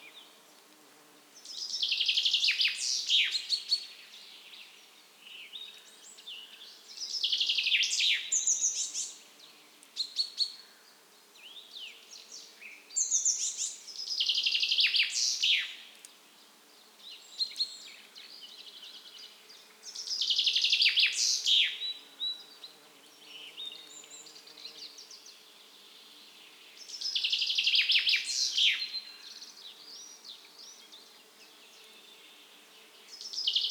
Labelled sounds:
Common Chaffinch (Fringilla coelebs)
- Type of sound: song